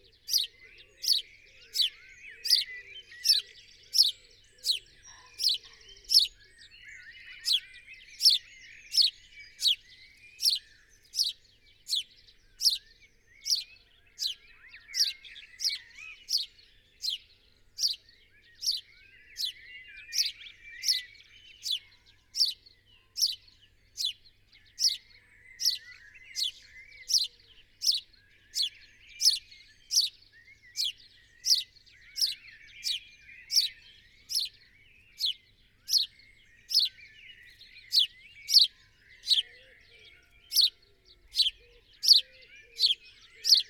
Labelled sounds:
House Sparrow (Passer domesticus)
- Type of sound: call